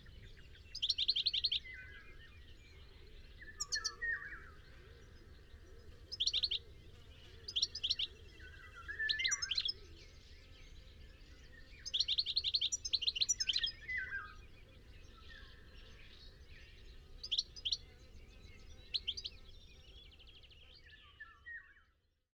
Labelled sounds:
European Goldfinch (Carduelis carduelis)
- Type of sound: song